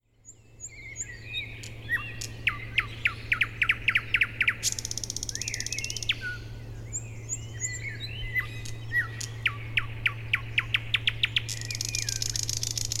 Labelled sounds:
Thrush Nightingale (Luscinia luscinia)
- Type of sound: song
- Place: Vartiokylänlahti, Helsinki, Uusimaa, Finland
- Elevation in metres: 0
- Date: 2019-05-20 03:00